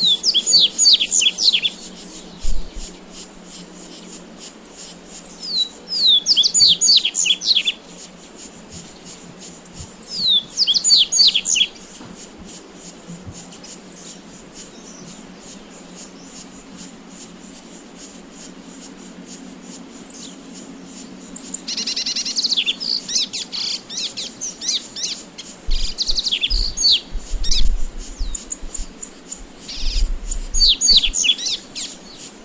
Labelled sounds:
Double-collared Seedeater (Sporophila caerulescens)
- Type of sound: song